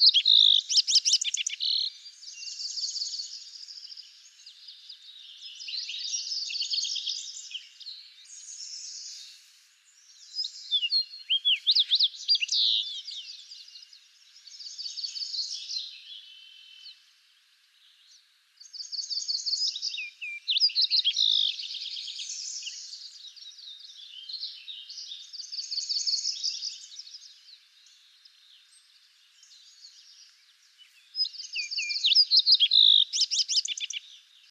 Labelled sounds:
Slate-colored Fox Sparrow (Passerella schistacea)
- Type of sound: song